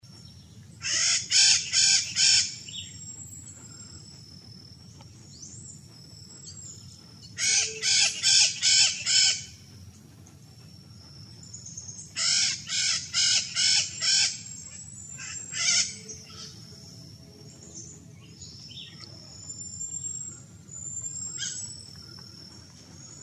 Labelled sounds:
Red-shouldered Macaw (Diopsittaca nobilis)
- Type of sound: call
- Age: adult
- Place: Coqueiro Seco, Alagoas, Brazil
- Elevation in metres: 20
- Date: 2020-09-17 06:30